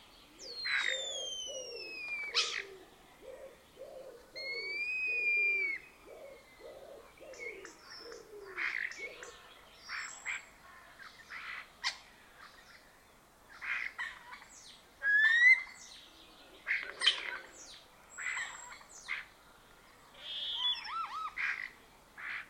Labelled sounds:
Common Starling (Sturnus vulgaris)
- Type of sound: song